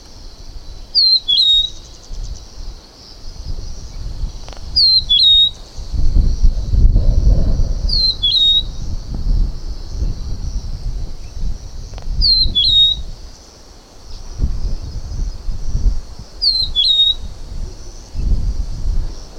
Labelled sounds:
Rufous-naped Lark (Mirafra africana)
- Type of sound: call